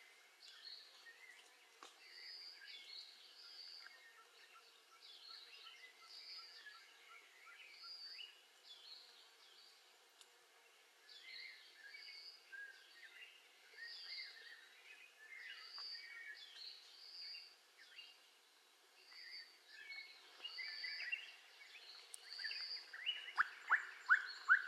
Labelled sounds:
Ferruginous Pygmy Owl (Glaucidium brasilianum)
- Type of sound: song